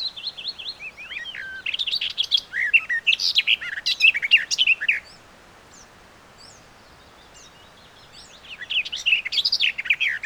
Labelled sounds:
Garden Warbler (Sylvia borin)